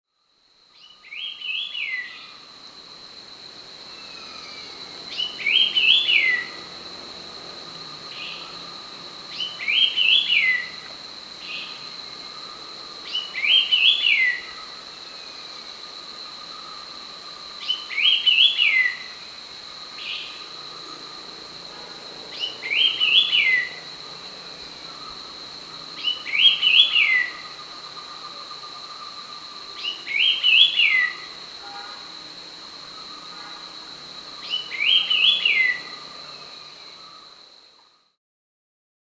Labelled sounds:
Rufous-backed Sibia (Leioptila annectens)
- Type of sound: song
- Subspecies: eximia
- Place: Ta Nung Valley, Vietnam
- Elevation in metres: 1400